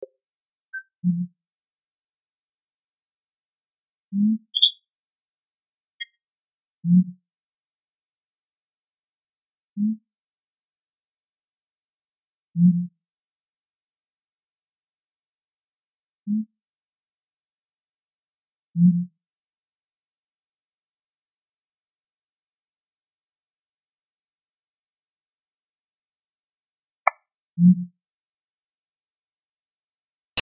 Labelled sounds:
Pel's Fishing Owl (Scotopelia peli)
- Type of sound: call
- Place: Shakawe, Ngamiland North, North West, Botswana
- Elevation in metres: 1000
- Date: 2009-10-30 04:00